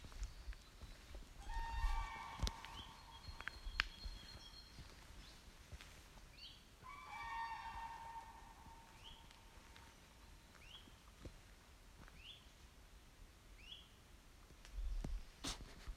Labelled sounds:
Common Crane (Grus grus)
- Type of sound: duet